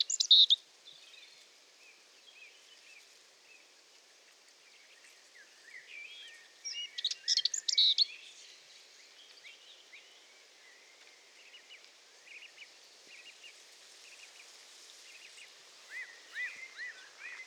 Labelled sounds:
Eastern Subalpine Warbler (Curruca cantillans)